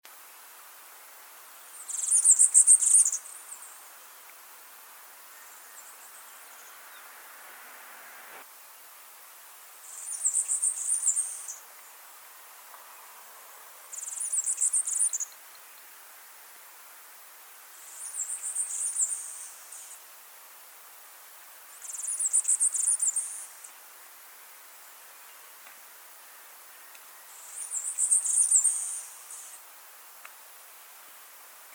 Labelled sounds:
Slaty Finch (Haplospiza rustica)
- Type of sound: song
- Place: Sacramento Alto, La Paz, BO, Bolivia
- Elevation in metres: 2500
- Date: 2001-09-19 08:30
- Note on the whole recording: Natural counter-singing males on opposite sides of road on steep slope (sitting <1m). No seeding bamboo seen at this site